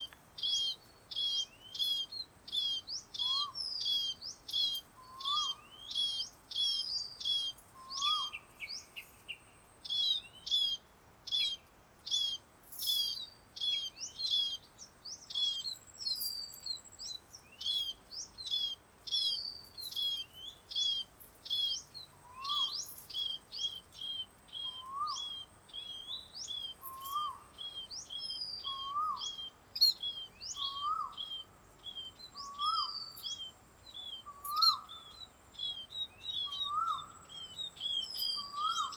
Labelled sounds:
Scaly-breasted Munia (Lonchura punctulata)
- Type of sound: begging call, call
- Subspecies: topela
- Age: juvenile
- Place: Benchakitti Park (near Bangkok), Khlong Toei, Krung Thep Maha Nakhon, Thailand
- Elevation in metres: 0
- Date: 2023-11-24 12:23
- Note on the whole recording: Juveniles calling